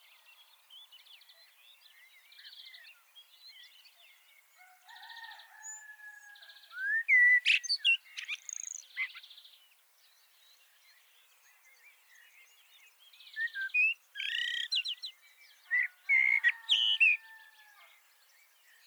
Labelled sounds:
Common Blackbird (Turdus merula)
- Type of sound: song